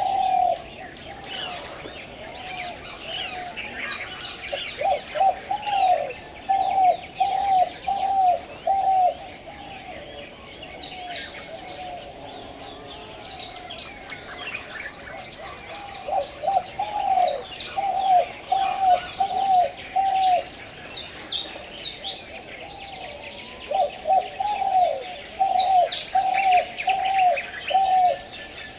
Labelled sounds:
Spotted Dove (Spilopelia chinensis)
- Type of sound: call